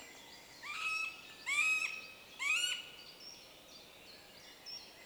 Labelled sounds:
Middle Spotted Woodpecker (Dendrocoptes medius)
- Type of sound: song
- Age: adult
- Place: Gmina Borek Wielkopolski (near Borek Wielkopolski), Gostyń County, Greater Poland Voivodeship, Poland
- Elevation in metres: 130
- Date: 2023-04-30 07:50
- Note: Mixed forest. No edit